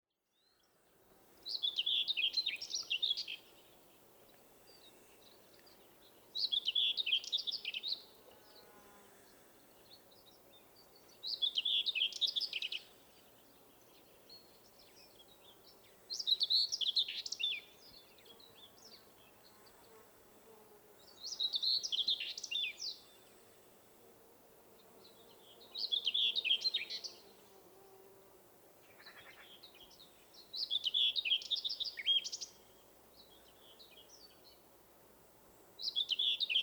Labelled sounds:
Common Whitethroat (Curruca communis)
- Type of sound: song
- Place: Jessnes, Ringsaker, Hedmark, Norway
- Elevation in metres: 130
- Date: 2016-07-04 08:00